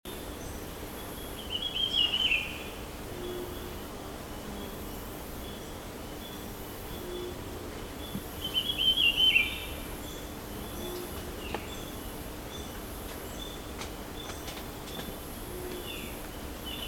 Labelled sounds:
Rufous-browed Peppershrike (Cyclarhis gujanensis)